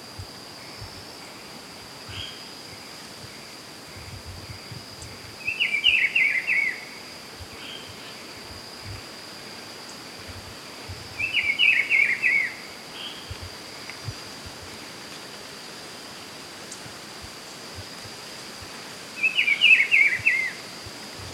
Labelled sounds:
Black-billed Peppershrike (Cyclarhis nigrirostris)
- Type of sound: song